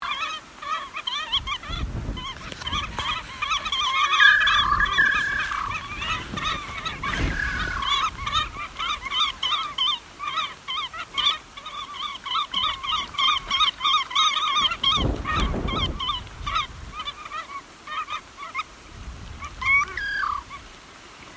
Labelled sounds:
Hooded Grebe (Podiceps gallardoi)
- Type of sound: call, song
- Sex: female, male
- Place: Río Chico, Santa Cruz, Argentina
- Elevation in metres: 1000
- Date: 2017-01-14 12:30
- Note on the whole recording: Many birds doing typical 'song' throughout recording. Background noise is birds in a developing nest colony engaged in nest building, defending of nests both completed and under construction and pair formation. At about 2:45-2:55, a display dance vocalization can be heard in the background as a very fast-paced bleeting trill. Majority of birds were about 10m away. Amplified and 96hz high pass filter with Audacity